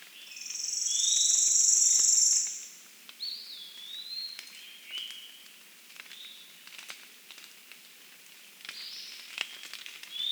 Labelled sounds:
Worm-eating Warbler (Helmitheros vermivorum)
- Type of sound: song